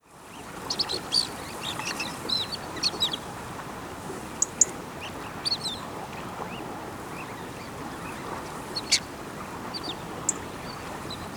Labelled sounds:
Red Phalarope (Phalaropus fulicarius)
- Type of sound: call, chatting, excitement call, flight call
- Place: La Pointe Beach (near Capbreton), Landes, Nouvelle-Aquitaine, France
- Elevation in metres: 10
- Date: 2021-01-02 11:33
- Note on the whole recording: A group of 19 Red Phalaropes filters used : amplification, high pass filter, fade in